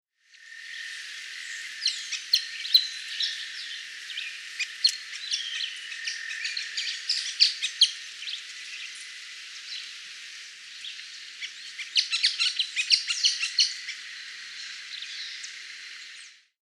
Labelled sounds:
Streaked Flycatcher (Myiodynastes maculatus)
- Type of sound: call
- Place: Guacimo road north of Tarcoles river, Puntarenas, Costa Rica
- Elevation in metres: 10
- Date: 2010-03-24 07:00